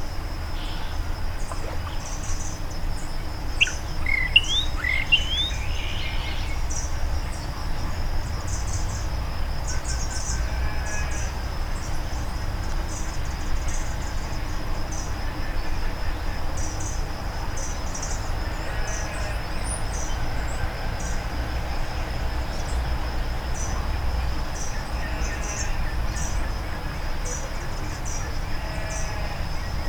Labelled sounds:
Madagascar Swamp Warbler (Acrocephalus newtoni)
- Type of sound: song